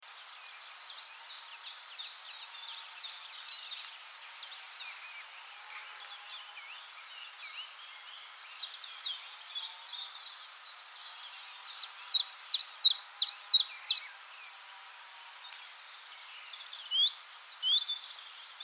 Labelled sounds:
Common Chiffchaff (Phylloscopus collybita)
- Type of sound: call, song
- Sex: male
- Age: adult
- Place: Gemeinde Schnifis (near Schnifis), Feldkirch, Vorarlberg, Austria
- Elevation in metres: 700
- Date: 2020-04-04
- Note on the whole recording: Highpass Filter 1000 Hz, plumage olive green but no trace of yellow visible in the field, in the background another Chiffchaff singing